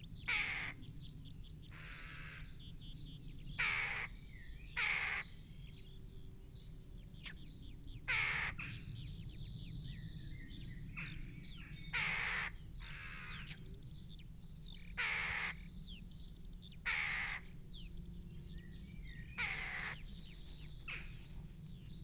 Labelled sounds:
Western Jackdaw (Coloeus monedula)
- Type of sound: call